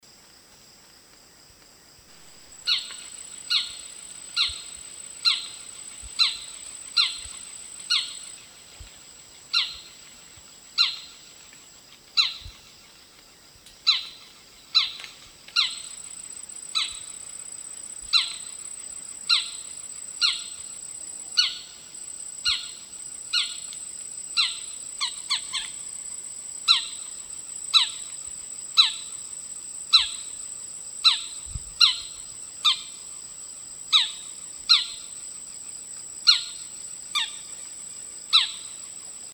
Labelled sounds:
Saffron-crested Tyrant-Manakin (Neopelma chrysocephalum)
- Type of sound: song
- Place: Mitu, Vaupes, Colombia
- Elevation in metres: 220
- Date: 2012-01-10 9:37